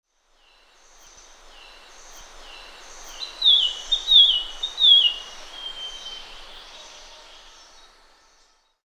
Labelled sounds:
Temminck's Babbler (Pellorneum pyrrogenys)
- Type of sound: song
- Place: Gunung Halimun National Park, Java, Indonesia
- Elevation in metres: 850